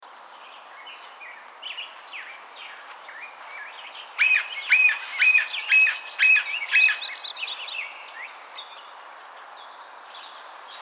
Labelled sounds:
Red-breasted Sapsucker (Sphyrapicus ruber)
- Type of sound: song
- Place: Green Valley Campground, San Bernardino County, California, United States
- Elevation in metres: 2200
- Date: 2015-05-10 08:41